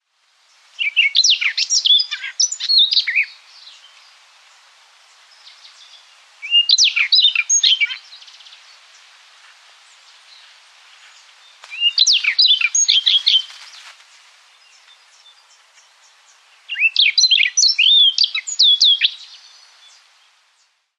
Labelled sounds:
Siberian Rubythroat (Calliope calliope)
- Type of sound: song
- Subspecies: beicki
- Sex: male
- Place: Laoye Shan, Datong, Qinghai, China
- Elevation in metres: 2800
- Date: 2013-06-12 08:00